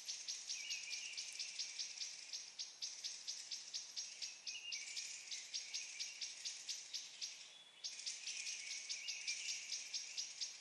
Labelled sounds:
Mistle Thrush (Turdus viscivorus)